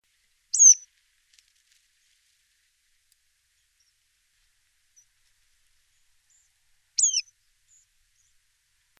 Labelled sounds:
Red-throated Pipit (Anthus cervinus)
- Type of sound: flight call
- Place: Gmina Lubycza Królewska (near Żurawce-Osada), Powiat tomaszowski, lubelskie, Poland
- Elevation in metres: 260
- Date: 2014-09-07 14:00